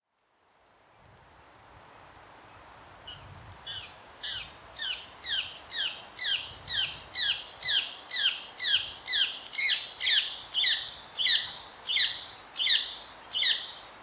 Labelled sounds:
Rose-ringed Parakeet (Psittacula krameri)
- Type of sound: alarm call, call
- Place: Parque Municipal de Trancoso, Trancoso, Guarda, Portugal
- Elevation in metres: 850
- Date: 2021-12-19 14:30